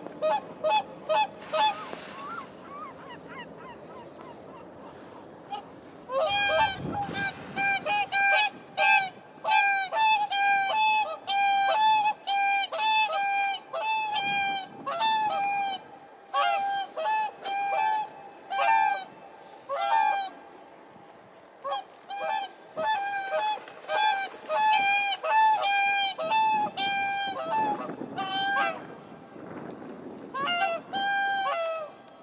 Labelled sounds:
Whooper Swan (Cygnus cygnus)